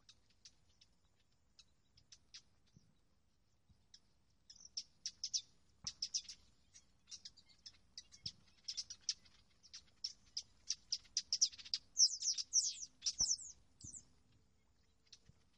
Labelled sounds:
Black-headed Weaver (Ploceus melanocephalus)